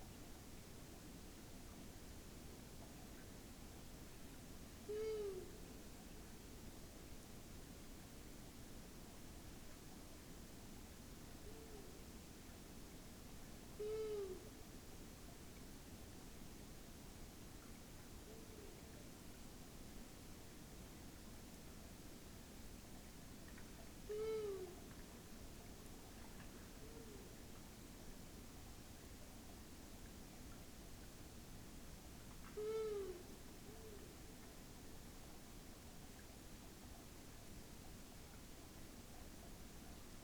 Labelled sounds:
Long-eared Owl (Asio otus)